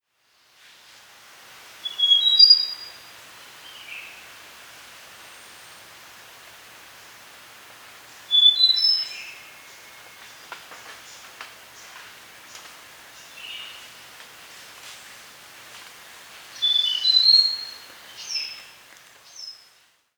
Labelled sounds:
Yellow-bellied Warbler (Abroscopus superciliaris)
- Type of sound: song
- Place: Khlong Suan, Khlong Saeng Wildlife Sanctuary, Suratthani Province, Thailand
- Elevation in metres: 110
- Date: 2016-01-21 07:20